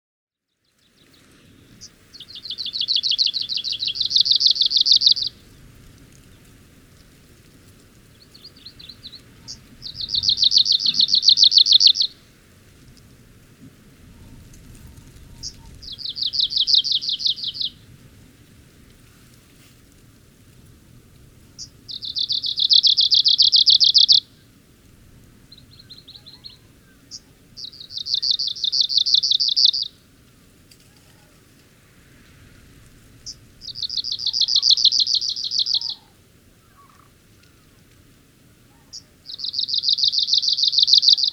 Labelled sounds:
Arctic Warbler (Phylloscopus borealis)
- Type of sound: song
- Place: Shakhtyorskiy, Anadyrskiy rayon, Chukotskiy, Russian Federation
- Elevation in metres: 100
- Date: 2017-06-21 12:30
- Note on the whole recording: With a call just before every phrase, rather precise. Sometimes two calls between. Ssp. xanthodryas according to M. Brazil